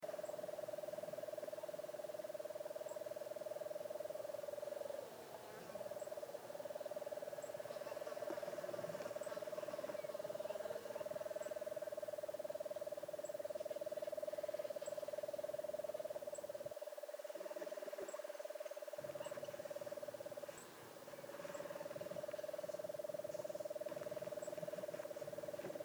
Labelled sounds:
Lesser Nighthawk (Chordeiles acutipennis)
- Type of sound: call, song
- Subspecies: texensis
- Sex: male
- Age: adult
- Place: Whitewater Draw WA, near McNeal, Cochise Co, Arizona, United States
- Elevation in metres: 1200
- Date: 2020-04-29 18:45
- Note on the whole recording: one on the ground (or in a very low shrub--not seen), then two and then three in chasing, following flight giving interaction calls after 1:26, best after 1:38; first in a series of recordings